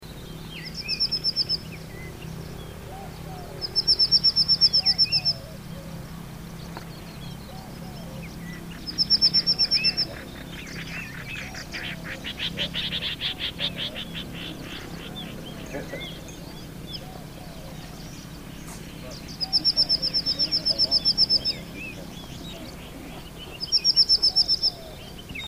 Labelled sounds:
Burmese Bush Lark (Mirafra microptera)
- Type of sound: song
- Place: Bagan, Myanmar
- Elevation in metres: 125
- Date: 2011-01-12 07:00
- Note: singing from a high wire